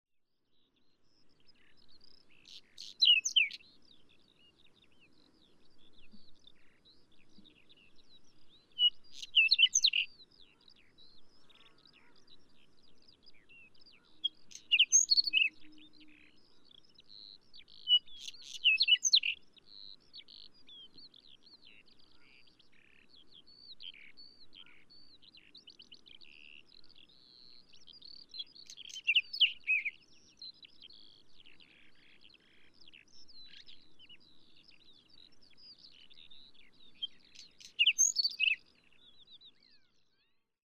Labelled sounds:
Whinchat (Saxicola rubetra)
- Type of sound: song
- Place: Liski, Warmińsko-Mazurskie Voivodeship, Poland
- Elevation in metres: 150
- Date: 2016-05-10 11:00
- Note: habitat: farmland